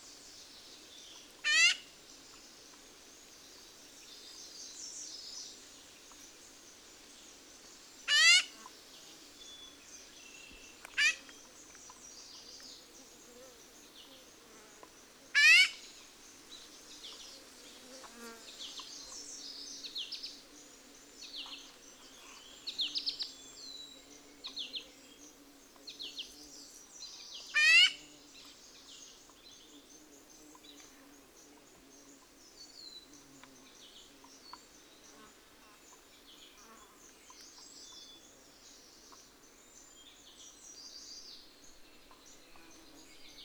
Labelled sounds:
Black-billed Magpie (Pica hudsonia)
- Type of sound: call